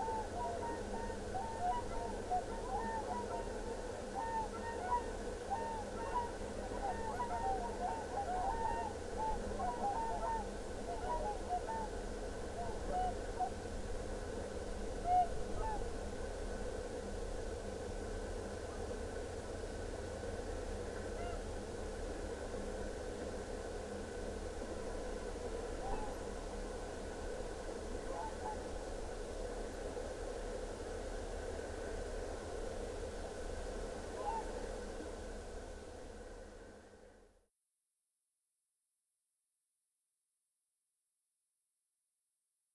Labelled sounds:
Tundra Swan (Cygnus columbianus)
- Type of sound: nocturnal flight call